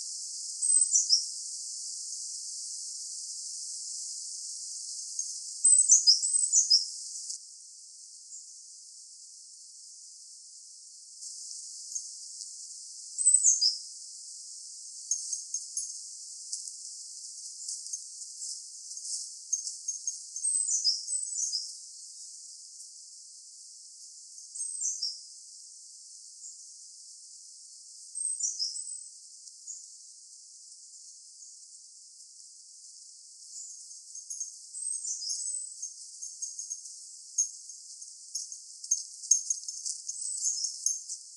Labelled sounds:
Great Tit (Parus major)
- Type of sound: call